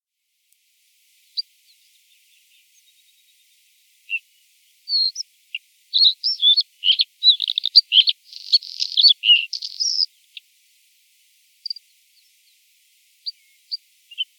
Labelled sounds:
Bluethroat (Luscinia svecica)
- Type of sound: song
- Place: Fiel-Sued, Dithmarschen, Schleswig-Holstein, Germany
- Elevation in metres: 1
- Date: 2011-06-03
- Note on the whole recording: In degenerated bog with pastures, ditches and shrubs. Same spec. as XC76016